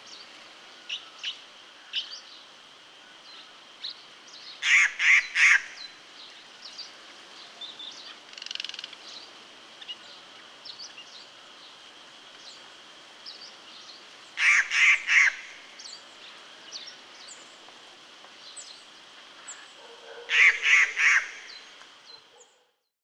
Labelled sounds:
Grey Treepie (Dendrocitta formosae)
- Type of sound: call